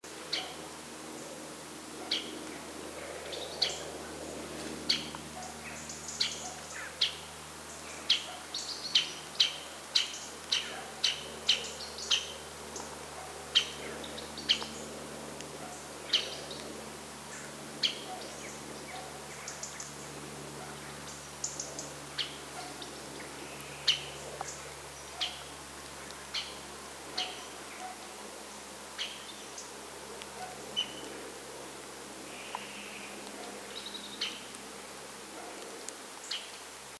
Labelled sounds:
Syrian Woodpecker (Dendrocopos syriacus)
- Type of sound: call
- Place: Łomianki near Warsaw, Poland
- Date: 2009-09-17 11:00
- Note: call excitement after mobbing by d. medius